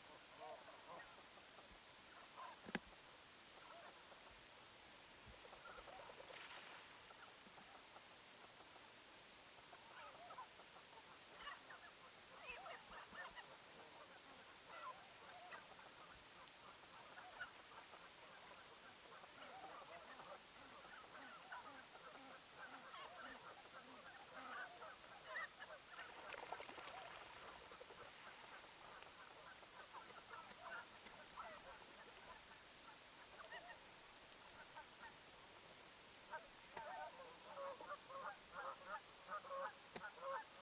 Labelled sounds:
Canvasback (Aythya valisineria)
- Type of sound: song